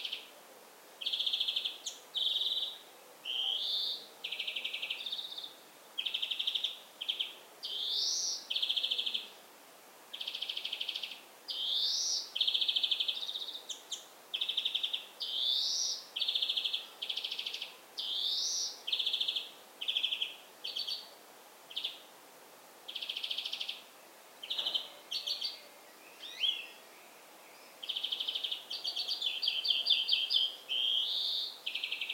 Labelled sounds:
European Greenfinch (Chloris chloris)
- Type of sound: song